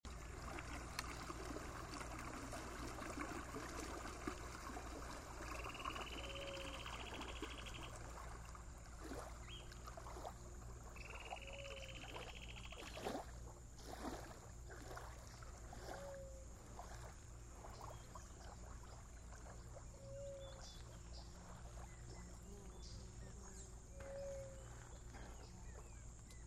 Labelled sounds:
Amazonian Streaked Antwren (Myrmotherula multostriata)
- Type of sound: call, song
- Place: Inírida, Guainía, Colombia
- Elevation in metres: 80
- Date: 2017-02-15 15:00
- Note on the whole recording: At least two different males (one on the island marked, the other on the nearby mainland) and one female (also on the mainland). I'd more expected to find M. surinamensis here, but didn't. We found multostriata at multiple localities around Inirida, so it must get very close to the range of M. surinamensis in this region. Are they even in contact?